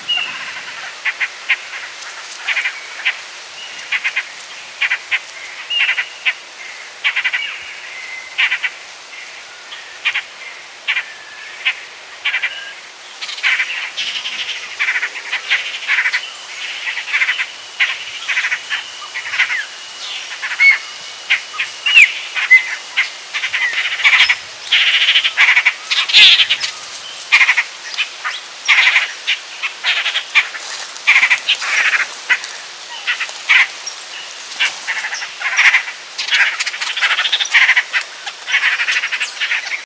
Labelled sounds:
Chopi Blackbird (Gnorimopsar chopi)